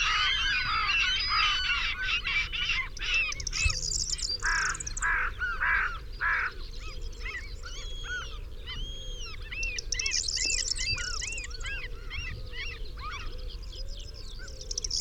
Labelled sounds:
Common Gull (Larus canus)